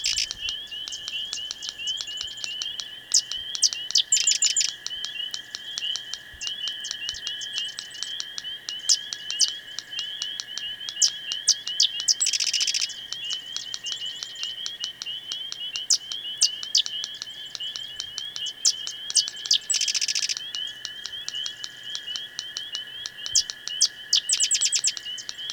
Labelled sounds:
Yellow Rail (Coturnicops noveboracensis)
- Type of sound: call